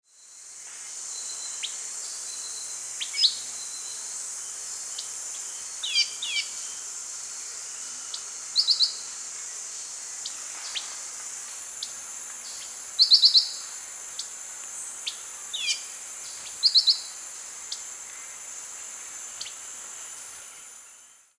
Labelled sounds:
Orange-bellied Euphonia (Euphonia xanthogaster)
- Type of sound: call, subsong
- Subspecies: chocoensis
- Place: Esmeraldas: Playa de Oro, foothill zone ca. 7 km E of village, Río Santiago, Ecuador
- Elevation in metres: 280
- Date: 2000-04-02